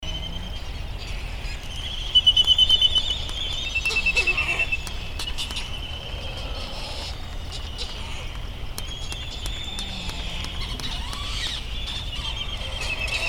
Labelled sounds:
Laysan Albatross (Phoebastria immutabilis)
- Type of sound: call, song
- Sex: female, male
- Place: Sand Island Midway Atoll, United States
- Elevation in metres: 10
- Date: 2012-03-13 05:20
- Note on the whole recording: Laysan Albatross soundscape ... open mic